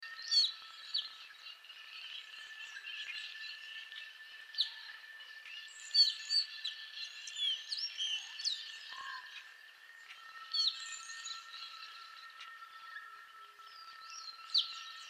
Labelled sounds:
Greyish Baywing (Agelaioides badius)
- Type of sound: call, song
- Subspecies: bolivianus
- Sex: male
- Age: adult
- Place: Reserva Paraba Frente Roja (Armonia), Departamento de Cochabamba, Bolivia
- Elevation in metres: 1500
- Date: 2021-11-21 11:36
- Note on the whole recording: from inside 10 m tree, calls and some apparent song phrases; I know that there were Baywings here and that they were at least calling, but I do not know this species' song at all well, so I am unsure about much of the recording